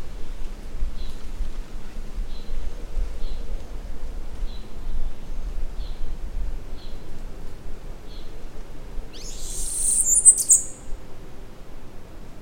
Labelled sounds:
Bananaquit (Coereba flaveola)
- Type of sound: song